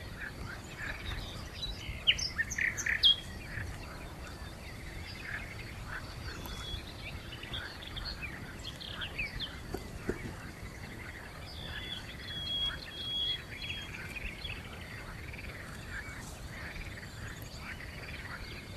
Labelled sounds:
Common Nightingale (Luscinia megarhynchos)
- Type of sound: song